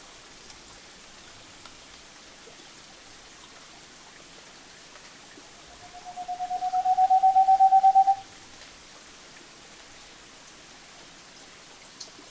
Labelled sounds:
Moustached Antpitta (Grallaria alleni)
- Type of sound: song